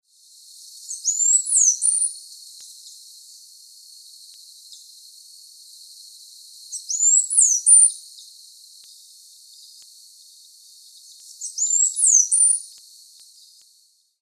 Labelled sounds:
White-browed Brushfinch (Arremon torquatus)
- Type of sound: song
- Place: Acambuco, Tartagal, Salta, Argentina
- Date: 2005-06-03